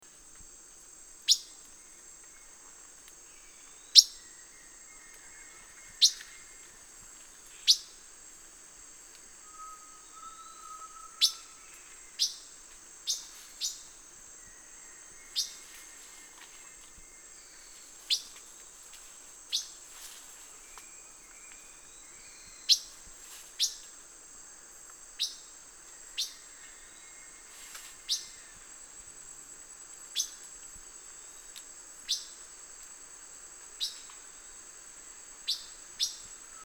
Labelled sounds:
Amazonian Grosbeak (Cyanoloxia rothschildii)
- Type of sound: call
- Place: Yasuní Research Station, Parque Nacional Yasuní, Orellana, Ecuador
- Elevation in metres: 250
- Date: 2011-01-06 17:00